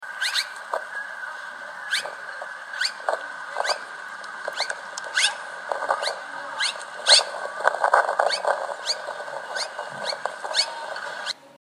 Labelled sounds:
Blue-faced Honeyeater (Entomyzon cyanotis)
- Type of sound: call
- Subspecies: cyanotis
- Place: Banora Point, New South Wales, Australia
- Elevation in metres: 0
- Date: 2012-08-18 14:00
- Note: A group of birds squabbling with Noisy Miners in a park